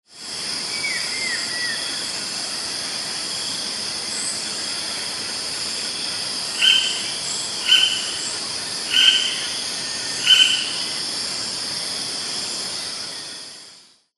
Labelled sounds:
Stork-billed Kingfisher (Pelargopsis capensis)
- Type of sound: call, song
- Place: KSNP; Kuala Selangor, Selangor, Malaysia
- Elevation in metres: 10
- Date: 2015-12-28 13:00